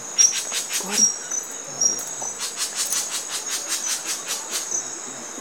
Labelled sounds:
Black-cheeked Ant Tanager (Habia atrimaxillaris)
- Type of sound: call
- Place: Puntarenas, Costa Rica
- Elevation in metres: 260
- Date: 2019-07-25 17:30
- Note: Calls from a group of c. 3 individuals moving quickly through the understorey